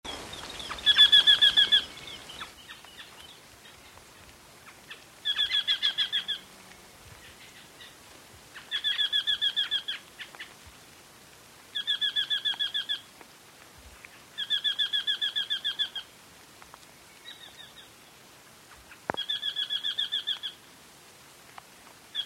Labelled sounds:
Paramo Tapaculo (Scytalopus opacus)
- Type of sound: call
- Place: Colombia RNA El Mirador, Génova, Quindío, Colombia
- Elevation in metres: 3650
- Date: 2007-06-01